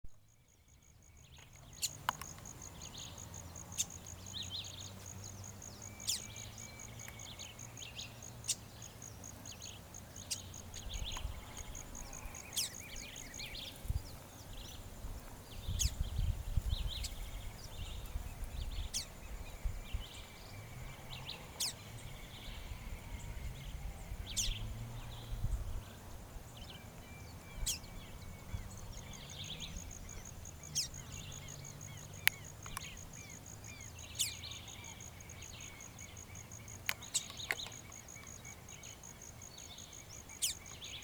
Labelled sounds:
Double-collared Seedeater (Sporophila caerulescens)
- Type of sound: call
- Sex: male
- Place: Nova Veneza, Santa Catarina, Brazil
- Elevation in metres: 120
- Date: 2012-11-08 18:00